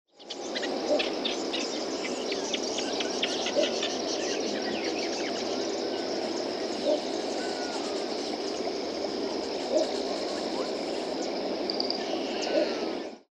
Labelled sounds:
Little Bittern (Ixobrychus minutus)
- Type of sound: call
- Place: Wakkerstroom area, Kwazulu-Natal, South Africa
- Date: 2014-11-05 16:00